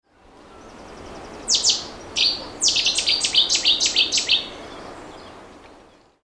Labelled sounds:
Cetti's Warbler (Cettia cetti)
- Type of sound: song
- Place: Brañas de Laíño, Dodro, A Coruña, Galicia, Spain
- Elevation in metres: 0
- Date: 2021-04-16 12:30